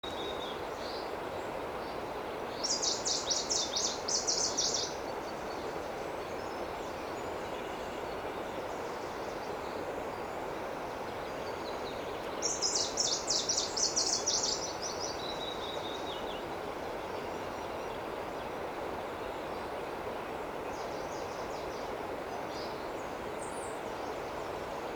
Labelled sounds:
Green Warbler (Phylloscopus nitidus)
- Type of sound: call, song
- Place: Sym, Astara, Azerbaijan
- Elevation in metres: 500
- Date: 2019-04-17 08:00